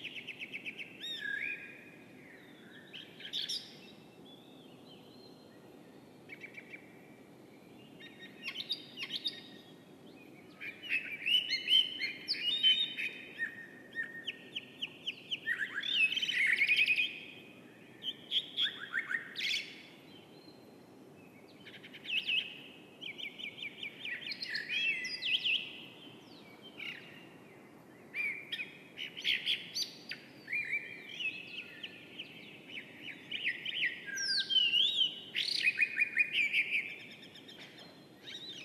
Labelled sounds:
Chinese Blackbird (Turdus mandarinus)